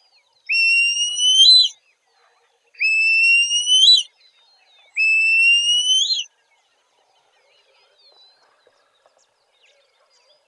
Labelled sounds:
African Harrier-Hawk (Polyboroides typus)